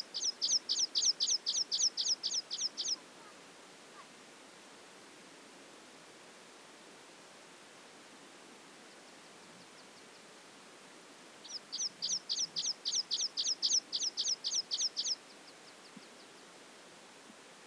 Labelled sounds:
Water Pipit (Anthus spinoletta)
- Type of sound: song